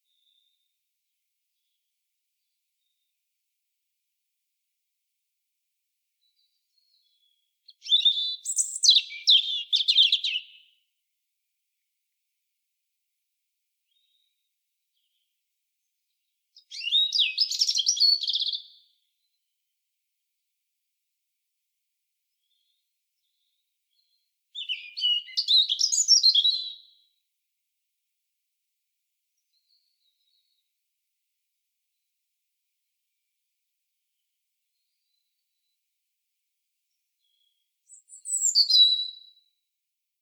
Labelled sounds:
European Robin (Erithacus rubecula)
- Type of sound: song